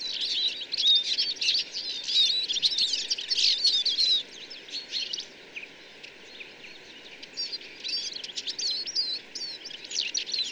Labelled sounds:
Eurasian Siskin (Spinus spinus)
- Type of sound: song